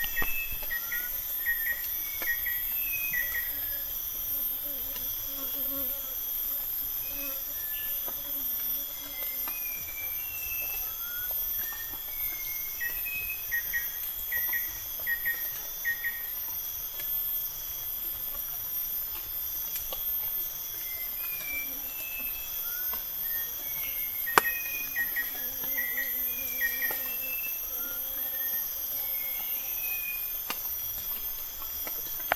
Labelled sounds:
Sooty-capped Babbler (Malacopteron affine)
- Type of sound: song
- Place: Jalan Mungkom, Brunei
- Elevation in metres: 20
- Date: 2019-03-27 07:00